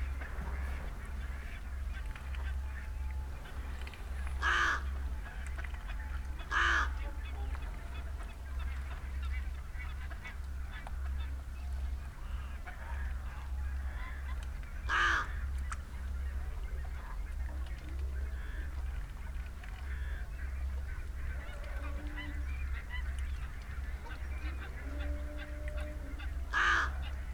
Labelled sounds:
Rook (Corvus frugilegus)